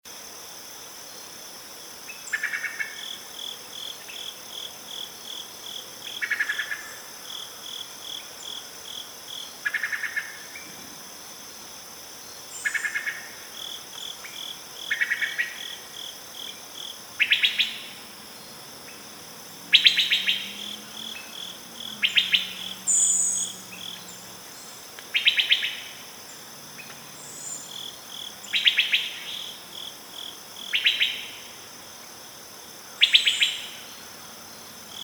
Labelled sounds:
Wood Thrush (Hylocichla mustelina)
- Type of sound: call
- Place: Congaree NP, SC, United States
- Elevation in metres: 35
- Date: 2005-10-22 18:20